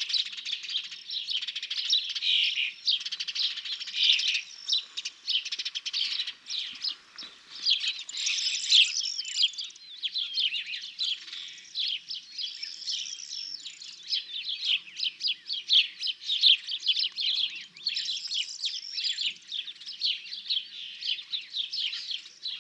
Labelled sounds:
Spotless Starling (Sturnus unicolor)